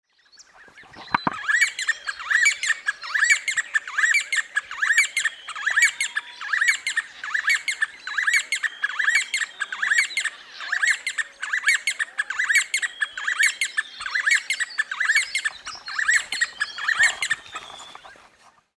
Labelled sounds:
D'Arnaud's Barbet (Trachyphonus darnaudii)
- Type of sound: song
- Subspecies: darnaudii
- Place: Kachemkot River, West Pokot County, Kenya
- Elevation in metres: 1400
- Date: 2018-11-09 07:50